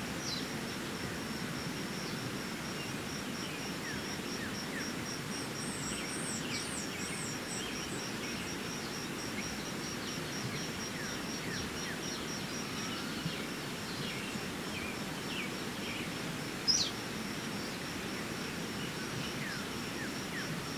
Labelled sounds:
Chestnut-bellied Seedeater (Sporophila castaneiventris)